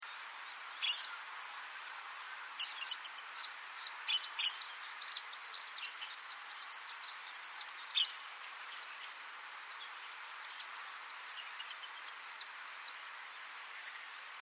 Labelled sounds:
Southern Double-collared Sunbird (Cinnyris chalybeus)
- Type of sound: call, song
- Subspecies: chalybeus
- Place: Koeberg Nature Reserve, South Africa
- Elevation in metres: 20
- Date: 2010-05-28 8:51